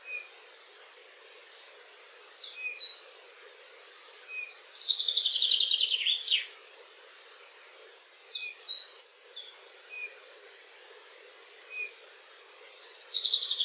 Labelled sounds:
Common Chaffinch (Fringilla coelebs)